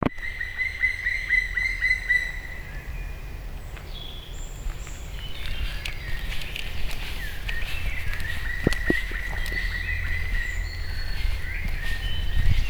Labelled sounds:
Black Woodpecker (Dryocopus martius)
- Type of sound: call
- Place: Cochem-Zell (near Cochem), Rheinland-Pfalz, Germany
- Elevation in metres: 300
- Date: 2020-06-15 12:30
- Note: Sound starts at 0.00 and repeats at 0.08. Could it be a black woodpecker?